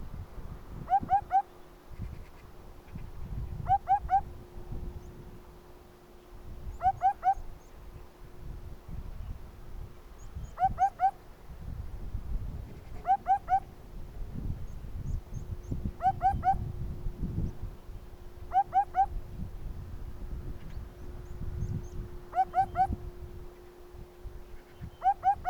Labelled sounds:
Eurasian Hoopoe (Upupa epops)
- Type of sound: call